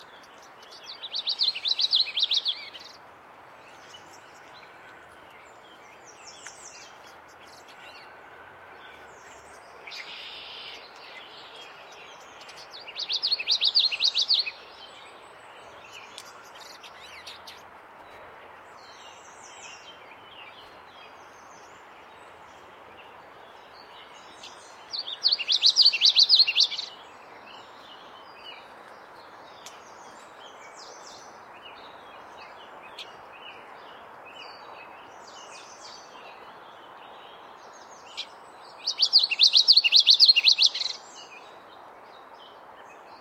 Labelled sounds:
Common Yellowthroat (Geothlypis trichas)
- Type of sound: call, song
- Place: Mt. Auburn Cemetery, Cambridge, Massachusetts, United States
- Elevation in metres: 10
- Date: 2013-05-23 07:30